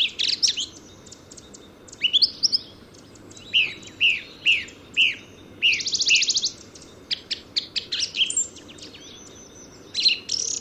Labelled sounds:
Song Thrush (Turdus philomelos)
- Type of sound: song